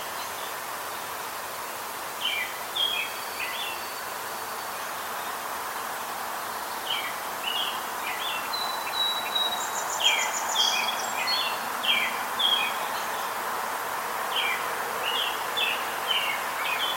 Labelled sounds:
Song Sparrow (Melospiza melodia)
- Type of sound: song